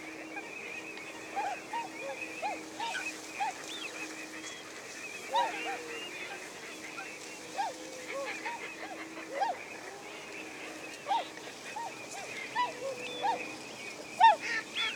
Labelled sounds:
Tundra Swan (Cygnus columbianus)
- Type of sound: call